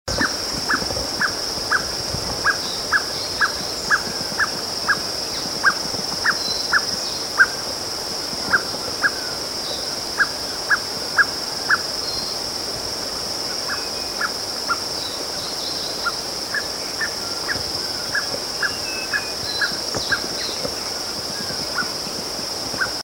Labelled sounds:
Blackish Tapaculo (Scytalopus latrans)
- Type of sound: call
- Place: Pichincha: Guantug Pungo, Maquipucuna, Ecuador
- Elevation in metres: 2700
- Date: 2007-03-07